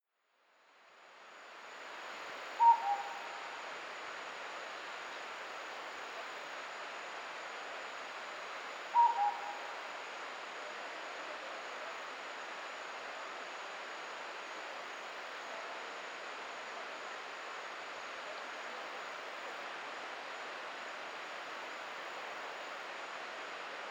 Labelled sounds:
Sulawesi Cuckoo (Cuculus crassirostris)
- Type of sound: song
- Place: Kabupaten Buton, Sulawesi Tenggara, Indonesia
- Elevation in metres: 20
- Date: 2018-07-07 00:00